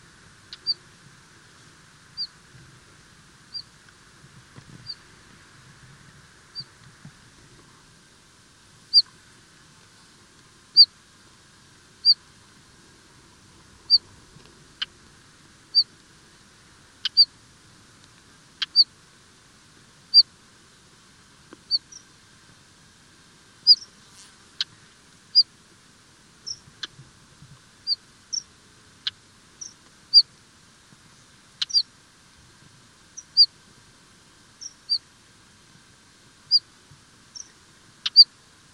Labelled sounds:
Northern Wheatear (Oenanthe oenanthe)
- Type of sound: call
- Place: Kvitbergfjellet, Tromsø, Norway
- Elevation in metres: 400
- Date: 2012-07-10 11:00